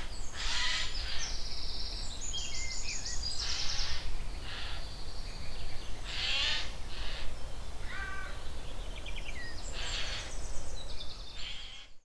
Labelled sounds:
Eurasian Jay (Garrulus glandarius)
- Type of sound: alarm call